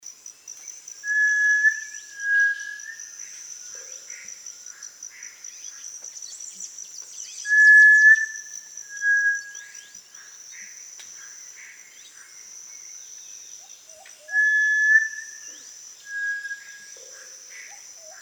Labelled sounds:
Cinereous Tinamou (Crypturellus cinereus)
- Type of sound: song
- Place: Guajará-Mirim, RO. c.20 km SE of Pakaas Palafitas Lodge, Brazil
- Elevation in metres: 130
- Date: 2003-03-28 08:00